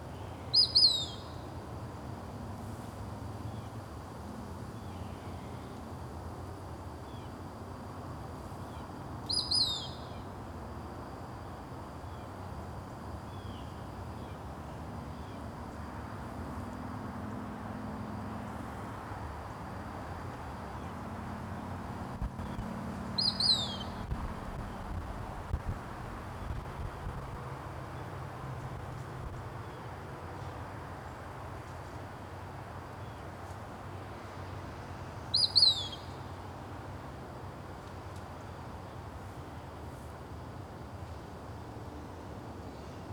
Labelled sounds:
Mississippi Kite (Ictinia mississippiensis)
- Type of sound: call